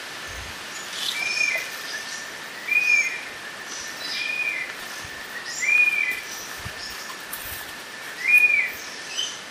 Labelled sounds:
Black Hawk-Eagle (Spizaetus tyrannus)
- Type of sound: call, flight call
- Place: ESEC de Murici, Murici-AL, Alagoas, Brazil
- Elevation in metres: 600
- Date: 2022-01-11 9:36